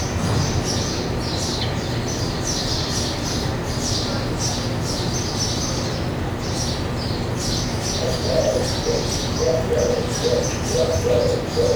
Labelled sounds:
Eurasian Collared Dove (Streptopelia decaocto)
- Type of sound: song
- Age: adult
- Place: Playa Dorada, Puerto Plata, Dominican Republic
- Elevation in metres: 0
- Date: 2022-04-29 08:30
- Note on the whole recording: Introduced and common practically everywhere. This individual was quite hoarse, but plenty of clearer-sounding birds around